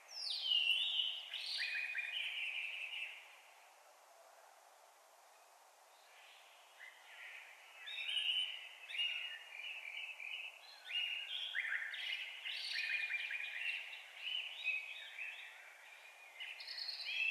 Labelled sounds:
Chinese Blackbird (Turdus mandarinus)